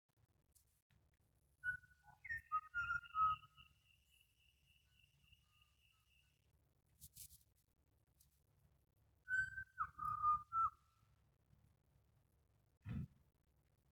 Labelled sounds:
Pied Butcherbird (Cracticus nigrogularis)
- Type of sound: song
- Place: Tom Price, Shire of Ashburton, Western Australia, Australia
- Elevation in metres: 750
- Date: 2022-08-16 05:30
- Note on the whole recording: Hi, I am hoping someone can identify this bird. We were staying at a caravan park in Tom Price Western Australia and this bird started calling at about 5:30 at first light every morning we were there, which was 5 nights. Since it was dark I could not see the bird. It called for about an hour then stopped, and I did not hear it call at any other time period of the day. When I first heard it I thought it was someone whistling. It woke us both up as it was so unusual. The recording also captures a brief call of a parrot, possibly a ringneck, so just ignore that